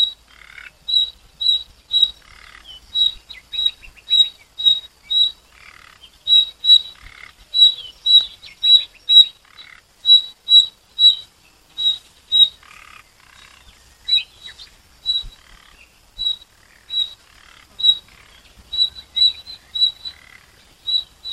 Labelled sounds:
Common Nightingale (Luscinia megarhynchos)
- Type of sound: call